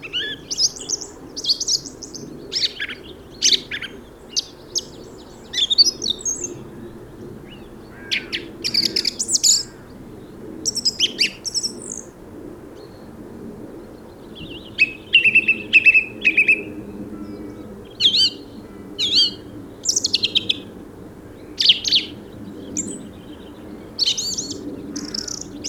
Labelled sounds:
Song Thrush (Turdus philomelos)
- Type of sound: song